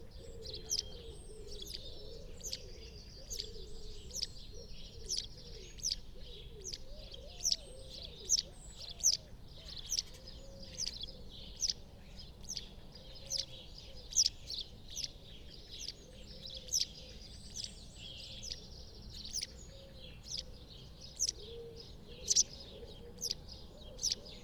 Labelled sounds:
White Wagtail (Motacilla alba)
- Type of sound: call
- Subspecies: yarrellii
- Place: Ryedale District (near Helperthorpe), North Yorkshire, England, United Kingdom
- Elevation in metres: 80
- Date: 2020-05-28 06:13